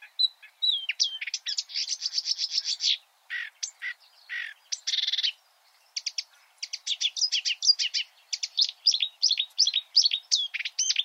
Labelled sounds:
Marsh Warbler (Acrocephalus palustris)
- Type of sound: song